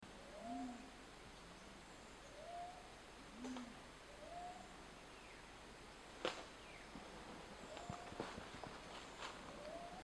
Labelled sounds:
Brown Cuckoo-Dove (Macropygia phasianella)
- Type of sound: call
- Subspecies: phasianella
- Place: O'Reilly's Rainforest Retreat, Lamington National Park, Queensland, Australia
- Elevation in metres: 900
- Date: 2016-12-24 07:45